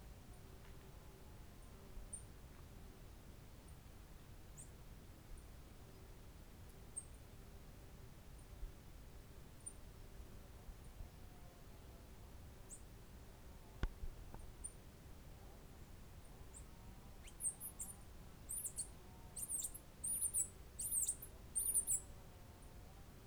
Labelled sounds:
Lacrimose Mountain Tanager (Anisognathus lacrymosus)